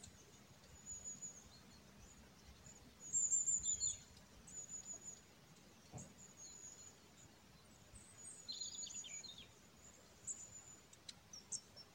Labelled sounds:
Long-tailed Tit (Aegithalos caudatus)
- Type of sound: call